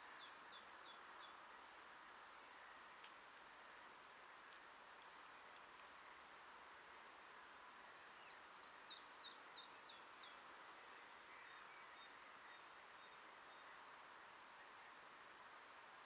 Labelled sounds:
Eurasian Penduline Tit (Remiz pendulinus)
- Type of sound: song